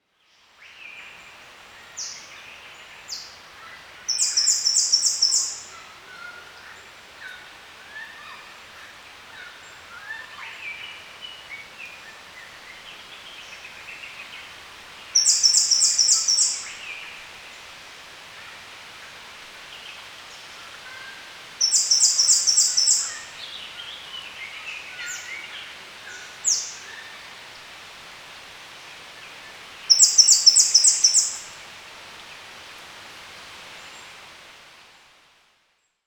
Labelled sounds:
Mistletoebird (Dicaeum hirundinaceum)
- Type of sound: call, song
- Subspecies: hirundinaceum
- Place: Koah, Queensland, Australia
- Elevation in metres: 420
- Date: 2013-11-14 09:30